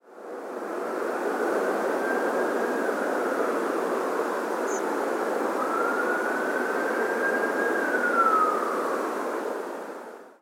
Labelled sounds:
Spotted Flycatcher (Muscicapa striata)
- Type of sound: nocturnal flight call
- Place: Ireland (near Dublin), Dun Laoghaire-Rathdown, County Dublin, Ireland
- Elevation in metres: 50
- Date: 2022-09-16 21:30